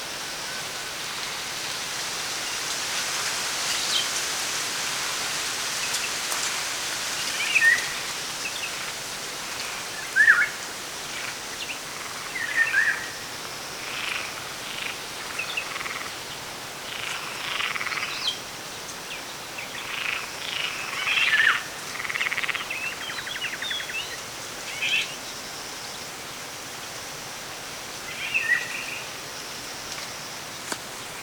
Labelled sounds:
Eurasian Golden Oriole (Oriolus oriolus)